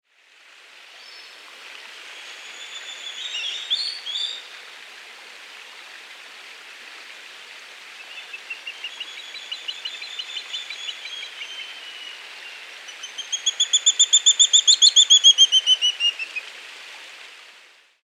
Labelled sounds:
Water Thick-knee (Burhinus vermiculatus)
- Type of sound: alarm call, song
- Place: Mjejane Private Game Reserve, Hectorspruit, Mpumalanga, South Africa
- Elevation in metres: 220
- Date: 2016-06-20 05:30
- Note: Songs from birds spaced out along the Crocodile River at dawn. Also some "hysterical" alarm-calls early in the recording